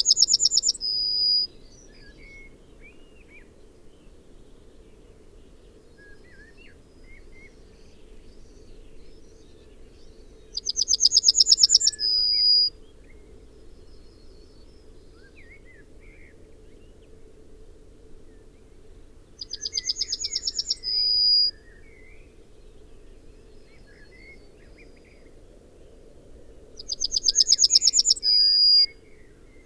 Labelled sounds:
Yellowhammer (Emberiza citrinella)
- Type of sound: song